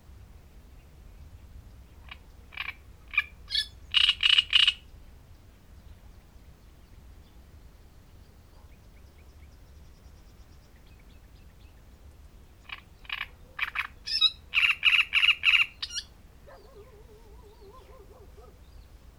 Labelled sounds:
Great Reed Warbler (Acrocephalus arundinaceus)
- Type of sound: song